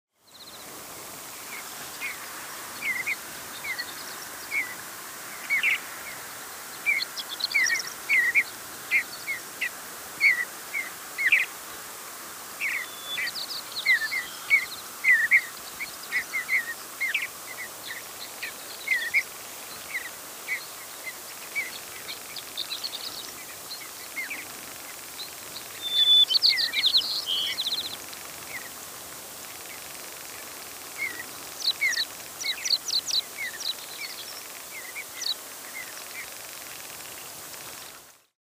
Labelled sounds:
Mountain Bluebird (Sialia currucoides)
- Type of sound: flight call
- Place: Beartooth Pass area, Carbon County, Montana, United States
- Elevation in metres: 3100
- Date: 2015-06-03 10:56
- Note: not seen in flight over alpine tundra